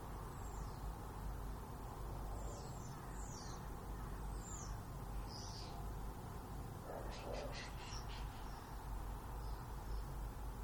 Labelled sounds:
Common Starling (Sturnus vulgaris)
- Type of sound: call
- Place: Region Hannover (near Uetze), Niedersachsen, Germany
- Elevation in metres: 60
- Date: 2021-09-09 07:15
- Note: Tascam DR-05X –DayMiG recording - not modified. Bird on top of a house